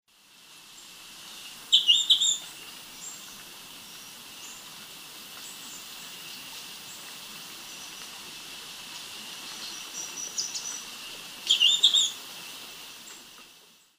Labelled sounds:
Black-and-white Becard (Pachyramphus albogriseus)
- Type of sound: song
- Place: Esmeraldas: San Vicente Alto, Cordillera de Lachas, Cotacachi-Cayapas Ecological Reserve, Ecuador
- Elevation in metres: 1750